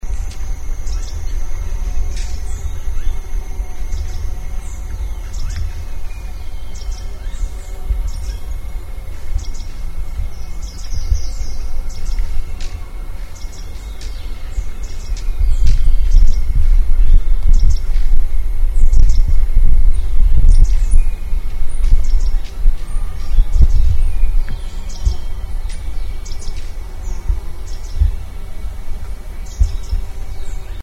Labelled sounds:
Lesser Violetear (Colibri cyanotus)
- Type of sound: song
- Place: San Bernardo (Cundinamarca), Colombia
- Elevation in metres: 2500
- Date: 2008-08-03